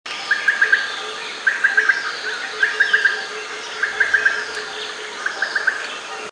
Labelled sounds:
Speckled Tinkerbird (Pogoniulus scolopaceus)
- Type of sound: song
- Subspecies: flavisquamatus
- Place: Kibale Forest National Park, Bunyoro, Uganda
- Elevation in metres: 1300
- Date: 2012-08-29 08:30